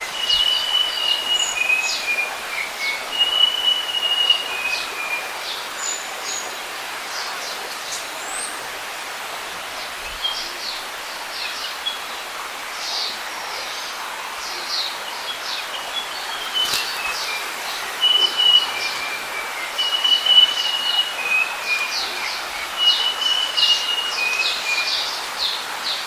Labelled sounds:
Plain Gerygone (Gerygone inornata)
- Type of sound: song
- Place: Wetar Island, Indonesia
- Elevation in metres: 190
- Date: 2014-10-11 15:30